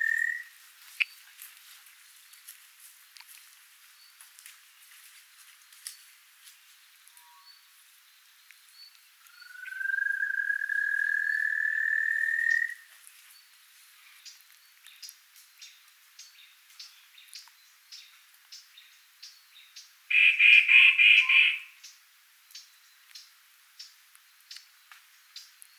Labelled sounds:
Scaly-throated Honeyguide (Indicator variegatus)
- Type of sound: call